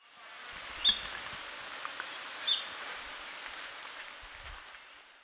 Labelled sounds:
Bianchi's Warbler (Phylloscopus valentini)
- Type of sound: call
- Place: Forest between Na Pe and Na Sao, Khamkeuth, Bolikhamsai, Laos
- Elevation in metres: 1200
- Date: 2024-01-27 12:00
- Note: Single bird calling from mid-story in forest, only glimpsed; possibly a 2nd bird present in the area